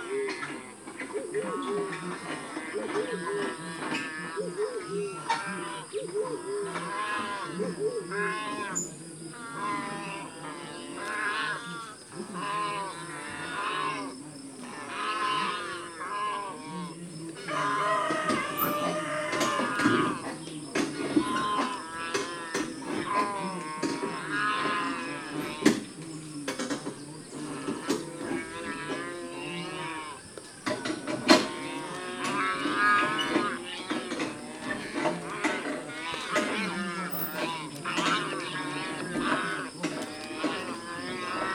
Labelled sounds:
Great White Pelican (Pelecanus onocrotalus)
- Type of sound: begging call